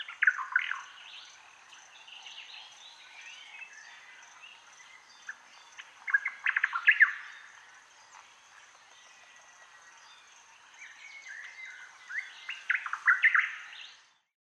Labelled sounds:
Eastern Nicator (Nicator gularis)
- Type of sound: song